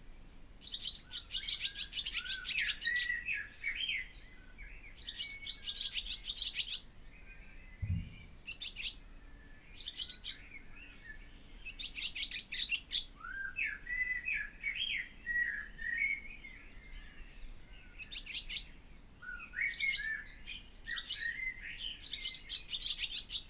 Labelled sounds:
Barn Swallow (Hirundo rustica)
- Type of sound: song